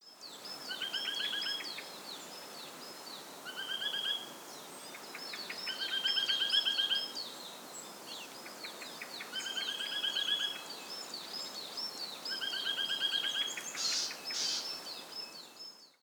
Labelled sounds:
Krüper's Nuthatch (Sitta krueperi)
- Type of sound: call, song
- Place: Çamlıyayla, Mersin, Turkey
- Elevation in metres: 1100
- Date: 2020-12-25 08:50
- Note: High-pass filtered (500HZ, 6dB). d-100 + em272 stereo clippy